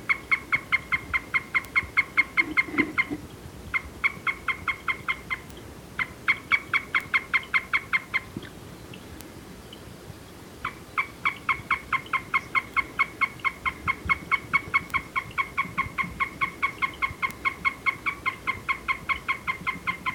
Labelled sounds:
Blackish Tapaculo (Scytalopus latrans)
- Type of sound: song